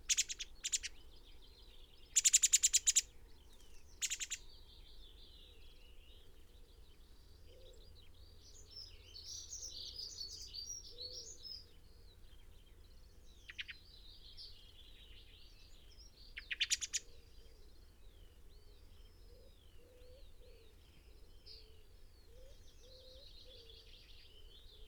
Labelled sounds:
Song Thrush (Turdus philomelos)